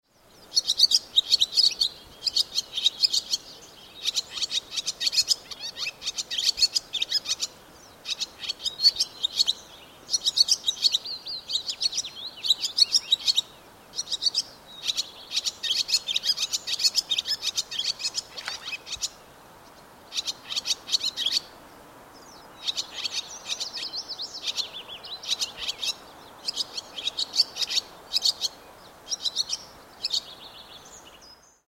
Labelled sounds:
Barn Swallow (Hirundo rustica)
- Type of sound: song
- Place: Hotelli Kuusamon Portti, Kajaanintie 151, 93999 Kuusamo, Finland
- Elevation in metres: 214
- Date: 2011-06-04 03:05
- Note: Same bird as XC81796